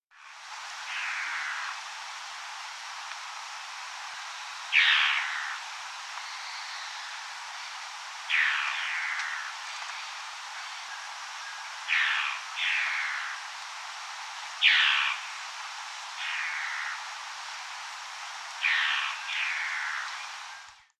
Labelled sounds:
Hairy-crested Antbird (Rhegmatorhina melanosticta)
- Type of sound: call
- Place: Amazon Manu Lodge, Madre de Dios, Peru
- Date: 2009-07-26 07:30
- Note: ID certainty 100%. (Archiv. tape 544 side A track 166 seq. A)